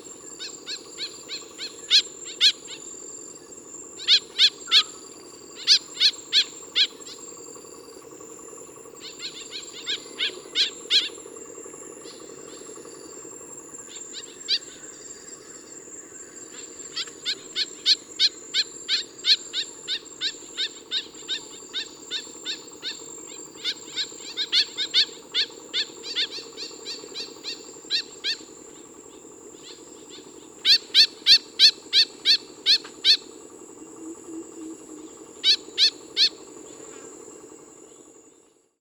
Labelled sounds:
Ashy Woodswallow (Artamus fuscus)
- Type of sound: call